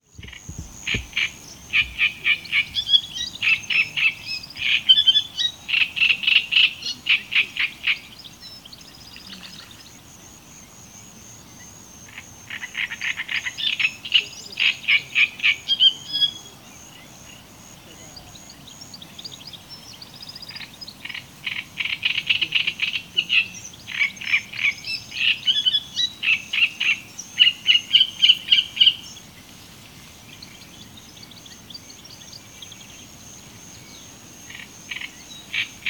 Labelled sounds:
Great Reed Warbler (Acrocephalus arundinaceus)
- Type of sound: song
- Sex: male
- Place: Pla de Mallorca (near Can Picafort), Illes Balears, Illes Balears, Spain
- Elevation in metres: 10
- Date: 2024-04-07 11:00